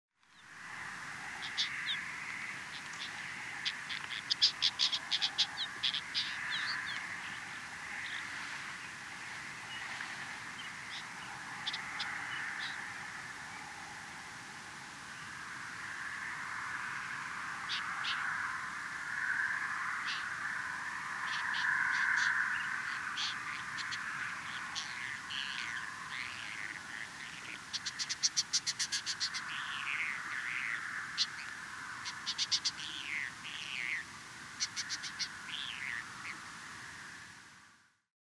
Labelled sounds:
Tractrac Chat (Emarginata tractrac)
- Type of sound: song
- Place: North of Swakopmund, Namibia
- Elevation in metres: 10
- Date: 2016-11-09 6:00